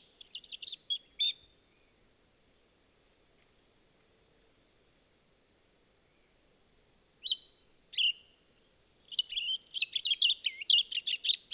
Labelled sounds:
Yellow-legged Thrush (Turdus flavipes)
- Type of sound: song